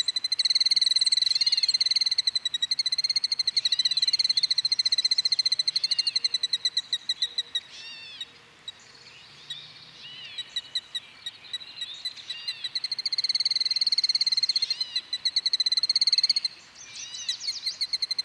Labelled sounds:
Killdeer (Charadrius vociferus)